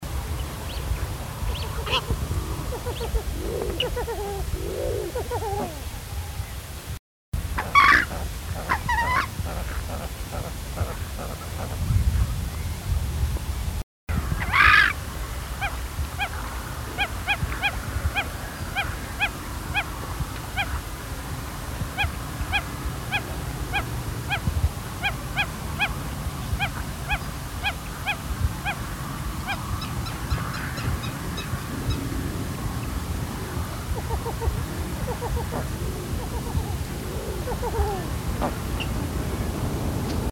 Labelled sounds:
Giant Coot (Fulica gigantea)
- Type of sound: call
- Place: Jujuy: Laguna del Huancar, 5 km S Abra Pampa, Argentina
- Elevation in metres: 3500
- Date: 2019-02-02 08:45